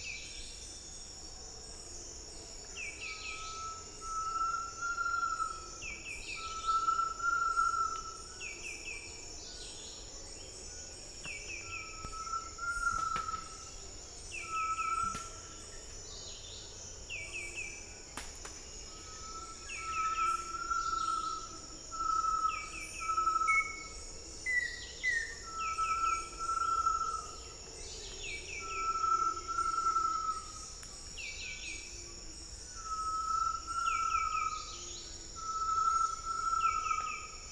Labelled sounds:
Great Tinamou (Tinamus major)
- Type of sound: song